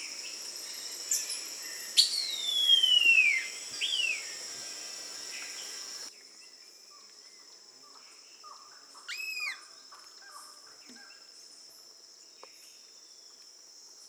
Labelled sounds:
Flame-crested Manakin (Heterocercus linteatus)
- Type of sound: call
- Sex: female
- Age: adult
- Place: Nueva Esperanza (near Puerto Rurre), Federico Roman, Departamento de Pando, Bolivia
- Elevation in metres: 130
- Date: 2023-09-20 07:55
- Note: 2 different calls from the same bird